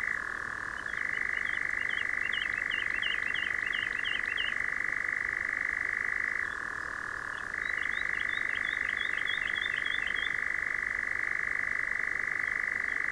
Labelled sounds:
European Nightjar (Caprimulgus europaeus)
- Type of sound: song